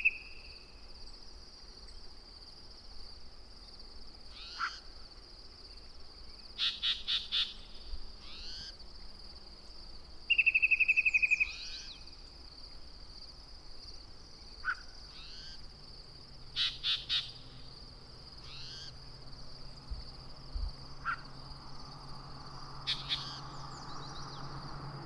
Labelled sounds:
Yellow-breasted Chat (Icteria virens)
- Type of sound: song